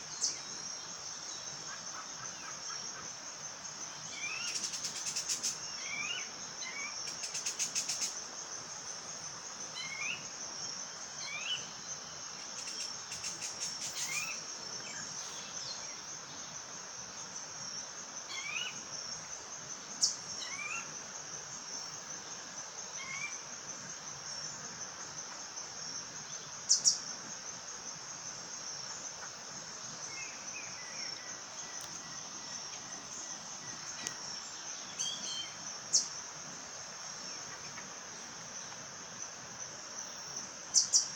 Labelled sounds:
Red-crowned Ant Tanager (Habia rubica)
- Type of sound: call